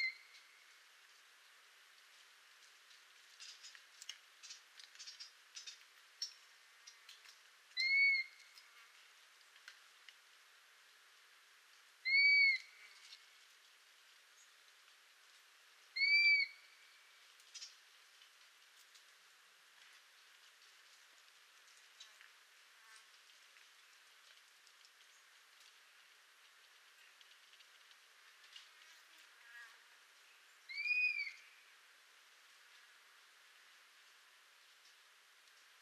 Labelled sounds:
Dusky-capped Flycatcher (Myiarchus tuberculifer)
- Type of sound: call